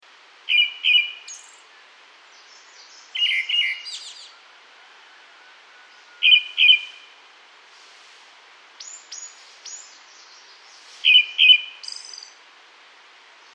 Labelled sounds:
Tickell's Thrush (Turdus unicolor)
- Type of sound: song
- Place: Khorog, Shughnon, Gorno-Badakhshan Autonomous Province, Tajikistan
- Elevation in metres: 2100
- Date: 2012-05-31 5:30
- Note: The recording used in the publication - Kvartalnov, P.V., Abdulnazarov, A.G., Arkhipov, V.Yu., Grabovsky, A.V., Koblik, E.A., Kondrashov F.A. 2012. Tickell’s Thrush (Turdus unicolor) – a new bird species for Tajikistan. - Berkut. 21 (1-2): 20-22